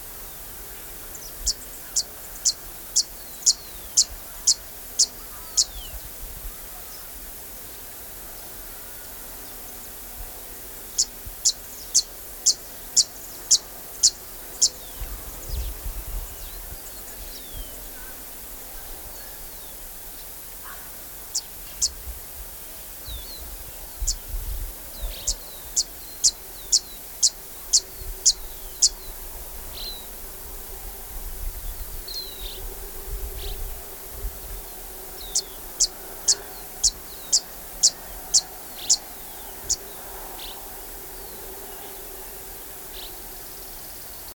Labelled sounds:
Sparkling Violetear (Colibri coruscans)
- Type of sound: call